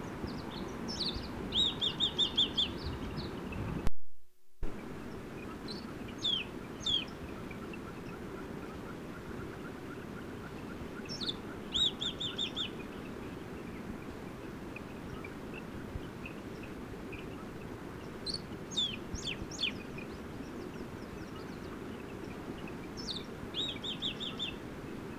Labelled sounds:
Yellow-breasted Brushfinch (Atlapetes latinuchus)
- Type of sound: song